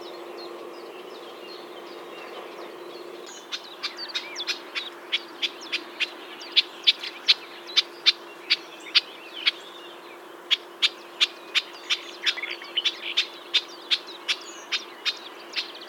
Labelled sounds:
Garden Warbler (Sylvia borin)